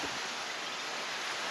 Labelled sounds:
Snow Bunting (Plectrophenax nivalis)
- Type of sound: call
- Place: Rogliano, Haute-Corse, Corse, France
- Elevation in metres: 10
- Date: 2019-11-23 11:30